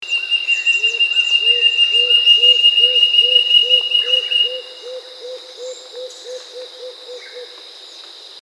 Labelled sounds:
White-bibbed Fruit Dove (Ptilinopus rivoli)
- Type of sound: song
- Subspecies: prasinorrhous
- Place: Seram: Trans Seram Highway, top of pass, Indonesia
- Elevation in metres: 1200
- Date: 2012-08-25 08:00
- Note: Unfortunately the beginning of the song is overshadowed by the Moluccan Cuckoo